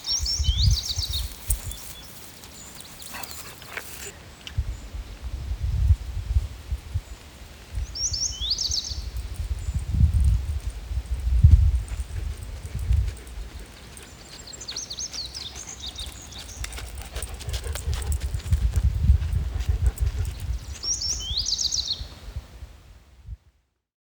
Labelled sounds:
Lazuli Bunting (Passerina amoena)
- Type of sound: song